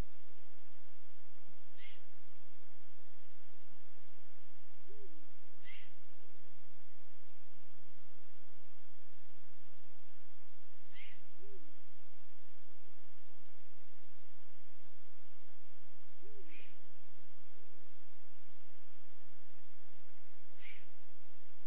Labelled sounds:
Eurasian Eagle-Owl (Bubo bubo)